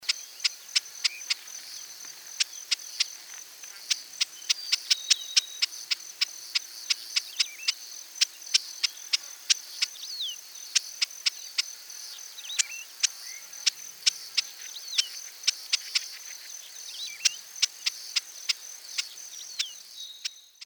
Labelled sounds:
Lesser Grass Finch (Emberizoides ypiranganus)
- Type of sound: call
- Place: Itirapina, SP, Brazil
- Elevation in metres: 750
- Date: 2002-12-20 07:06
- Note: Grassland with scattered bushes. After playback